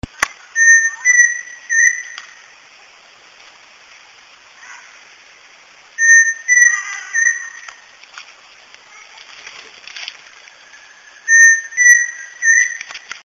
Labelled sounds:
Pheasant Cuckoo (Dromococcyx phasianellus)
- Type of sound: song
- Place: Setor Samambaia, mata seca, perto da UFG-Agronomia, Goiânia-Goiás, Brazil
- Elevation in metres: 750
- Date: 2006-09-25 14:10